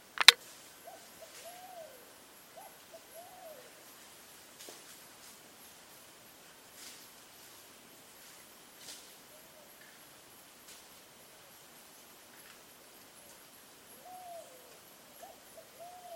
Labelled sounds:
Plumbeous Pigeon (Patagioenas plumbea)
- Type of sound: song
- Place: Remedios, Antioquia, Colombia
- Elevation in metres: 600
- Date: 2016-03-04 17:00
- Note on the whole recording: perched at understory at forest edge. This was the most common pigeon species in the area. Recording distance was aprox 10 meters